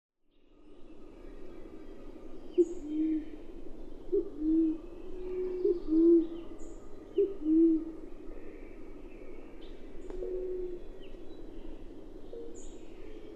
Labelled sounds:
Band-tailed Pigeon (Patagioenas fasciata)
- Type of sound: song
- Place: Rey Tepepul, Sololá, Guatemala
- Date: 2024-02-12 07:00